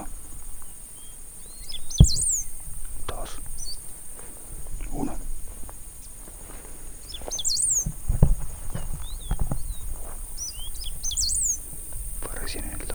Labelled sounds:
Ibera Seedeater (Sporophila digiacomoi)
- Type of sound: song